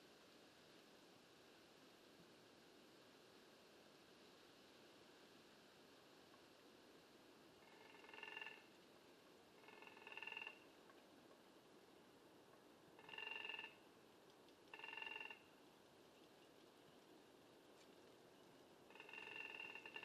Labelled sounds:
Arizona Woodpecker (Leuconotopicus arizonae)
- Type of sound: drumming